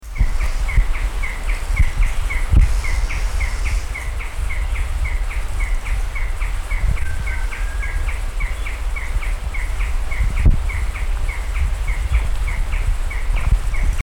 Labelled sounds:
Long-tailed Tapaculo (Scytalopus micropterus)
- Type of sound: song
- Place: Ecuador Yanayacu, Cosanga, Ecuador
- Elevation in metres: 2100
- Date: 2005-02-26